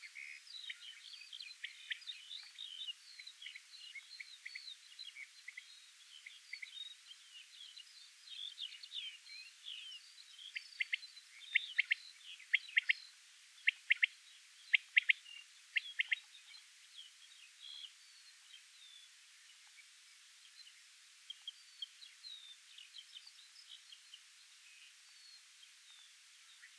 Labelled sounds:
Common Quail (Coturnix coturnix)